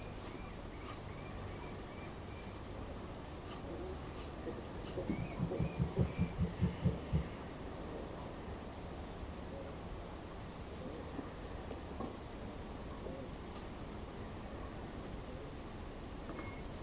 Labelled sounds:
Southern Cassowary (Casuarius casuarius)
- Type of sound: alarm call
- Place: Cassowary House, Kuranda, Queensland, Australia
- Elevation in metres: 360
- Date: 2016-05-13 08:30
- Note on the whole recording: The male was reacting to the presence of a newly arrived female, very anxious about her arriving here; this type of call is given when chicks are very small, as well as when alarmed in this sort of situation. It is very deep toned and grunting, best listened to through headphones, he calls some 4 times in this cut, with very short preamble grunts in a couple of cases. The female was calling for him yesterday, a higher pitched less grunting version, but I missed the chance to tape her, getting female calls is extremely challenging as they are so infrequent